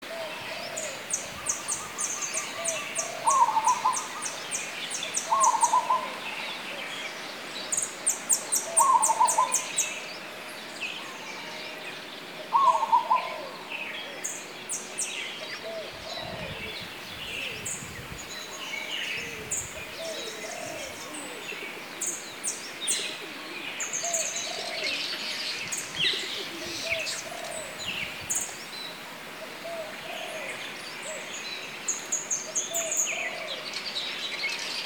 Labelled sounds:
Red Fody (Foudia madagascariensis)
- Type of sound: call, song
- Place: Curepipe, Plaines Wilhems, Mauritius
- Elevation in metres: 600
- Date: 2014-11-18 10:00